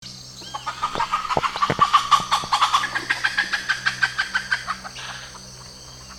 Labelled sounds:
Red Junglefowl (Gallus gallus)
- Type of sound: flight call
- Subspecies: spadiceus
- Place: Banding Dam area, logging road, Perak, Malaysia
- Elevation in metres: 320
- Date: 2010-07-17 09:10
- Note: male and then female flew across the road calling